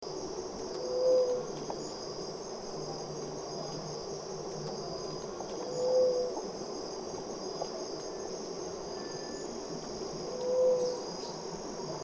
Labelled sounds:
Grey-fronted Dove (Leptotila rufaxilla)
- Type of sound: song
- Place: Rio Branco, Parque Zoobotânico da Universidade Federal do Acre, Brazil
- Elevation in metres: 160
- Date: 2017-06-29 08:30
- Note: FCF02158 - Fonoteca Casa da Floresta